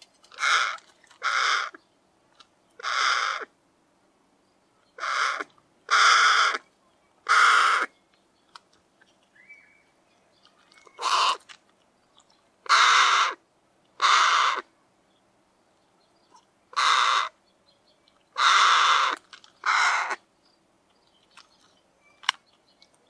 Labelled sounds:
Hooded Crow (Corvus cornix)